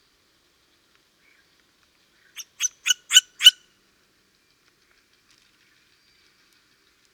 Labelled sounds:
Long-eared Owl (Asio otus)
- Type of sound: alarm call
- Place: Monegros (near Valfarta), Huesca, Aragón, Spain
- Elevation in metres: 380
- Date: 2022-05-18 21:30